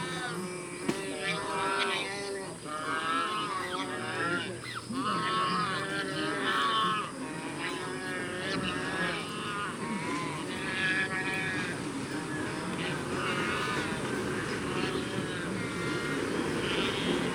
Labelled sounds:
Great White Pelican (Pelecanus onocrotalus)
- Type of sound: begging call